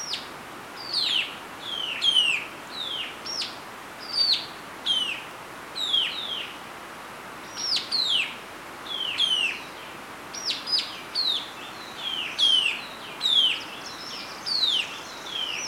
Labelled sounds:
White-capped Tanager (Sericossypha albocristata)
- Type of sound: call